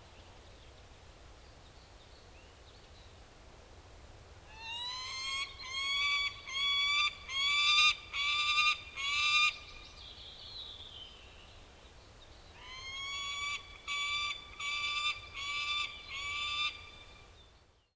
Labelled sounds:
Peregrine Falcon (Falco peregrinus)
- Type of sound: call